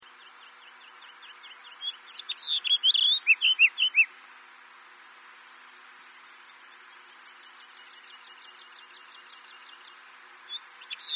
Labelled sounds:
Common Rock Thrush (Monticola saxatilis)
- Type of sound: song
- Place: Bellaguarda, Les Garrigues, Catalunya, Spain
- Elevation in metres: 650
- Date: 2014-04-17 08:10
- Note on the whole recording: Male on a rocky slope